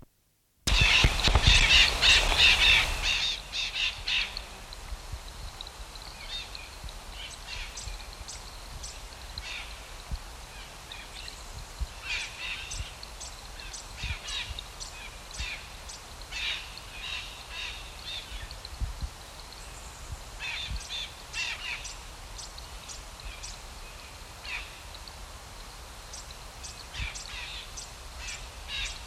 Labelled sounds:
Golden-plumed Parakeet (Leptosittaca branickii)
- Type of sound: call